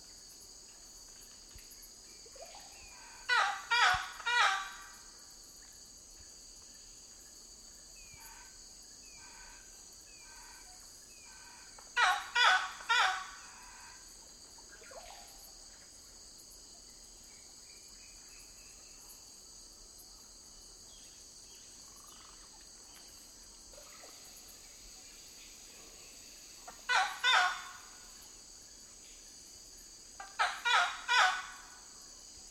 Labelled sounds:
Red-throated Caracara (Ibycter americanus)
- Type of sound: call